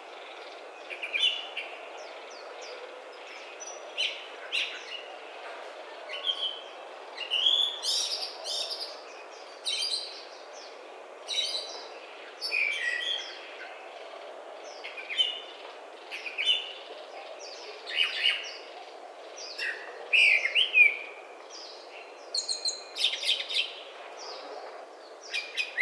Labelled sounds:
Chinese Blackbird (Turdus mandarinus)